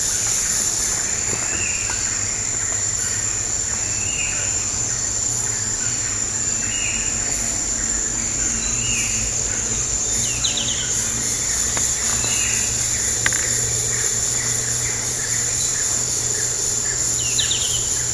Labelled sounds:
Black-capped Becard (Pachyramphus marginatus)
- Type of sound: call
- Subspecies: nanus
- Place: Moju, Para, Brazil
- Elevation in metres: 40
- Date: 2013-09-29 06:30